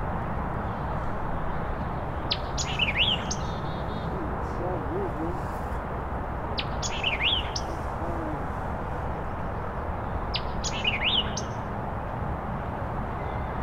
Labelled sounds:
White-eyed Vireo (Vireo griseus)
- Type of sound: song